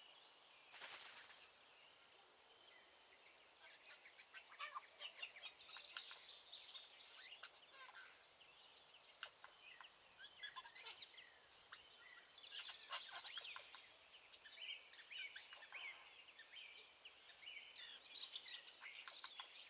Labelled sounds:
Eurasian Jay (Garrulus glandarius)